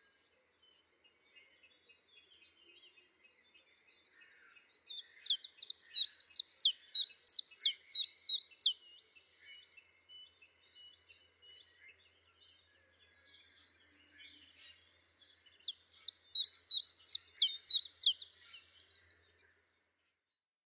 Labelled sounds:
Common Chiffchaff (Phylloscopus collybita)
- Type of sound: song